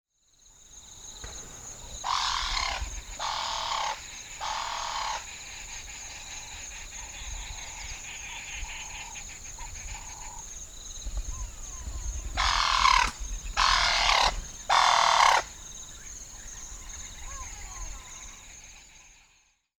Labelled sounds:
Ring-necked Dove (Streptopelia capicola)
- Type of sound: call
- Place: Manyeleti Game Reserve, South Africa
- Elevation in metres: 360
- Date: 2023-08-30 17:00